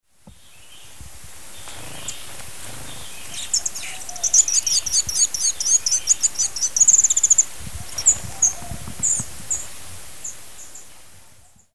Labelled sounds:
Blue-browed Tanager (Tangara cyanotis)
- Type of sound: song
- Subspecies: lutleyi
- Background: Ruddy Pigeon (Patagioenas subvinacea)
- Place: Cajamarca: 3 km NNE of San José de Lourdes, Peru
- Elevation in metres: 1800